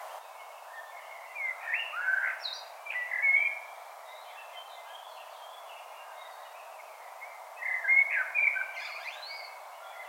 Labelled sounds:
Common Blackbird (Turdus merula)
- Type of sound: song
- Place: Augsburg, Hugenotten Weg -7brusta.nihol, Germany
- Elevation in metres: 500
- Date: 2016-07-04 19:00